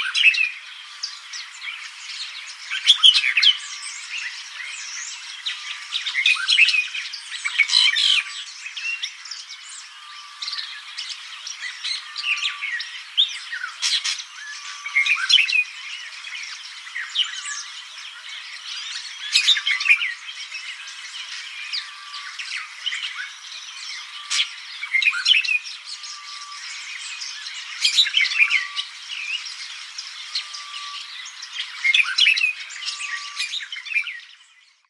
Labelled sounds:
Black-bellied Starling (Notopholia corusca)
- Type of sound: song